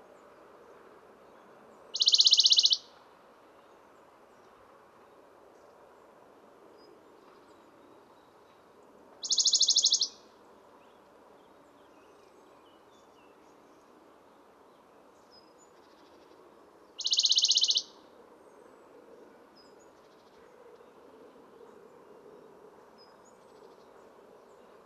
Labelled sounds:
Western Bonelli's Warbler (Phylloscopus bonelli)
- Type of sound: song